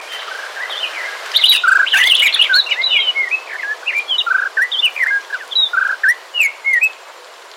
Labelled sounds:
White-browed Robin-Chat (Cossypha heuglini)
- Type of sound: song
- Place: Family Cottage, Bagamoyo, Pwani Region, Tanzania
- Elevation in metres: 10
- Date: 2018-12-13 16:30
- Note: Coastal shrub. Thanks to James Bradley for ID help on this one!